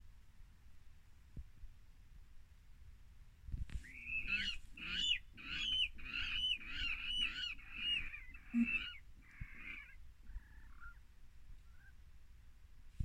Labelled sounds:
Water Rail (Rallus aquaticus)
- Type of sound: song
- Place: Mutěnice, Hodonín, Jihomoravský kraj, Czech Republic
- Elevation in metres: 170
- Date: 2020-01-26 15:00